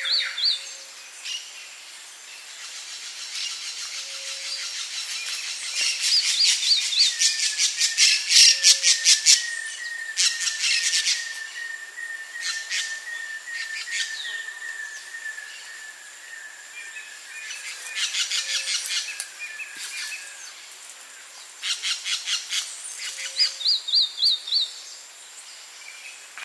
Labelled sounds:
Tropical Gnatcatcher (Polioptila plumbea)